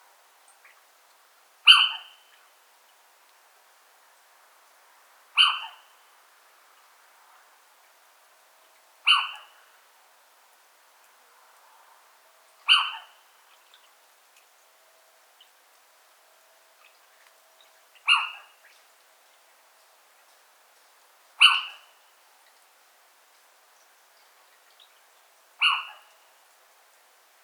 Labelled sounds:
Little Owl (Athene noctua)
- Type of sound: call